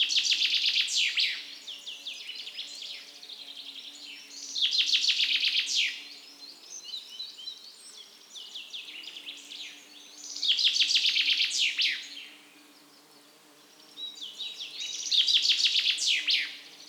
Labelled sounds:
Common Chaffinch (Fringilla coelebs)
- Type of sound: song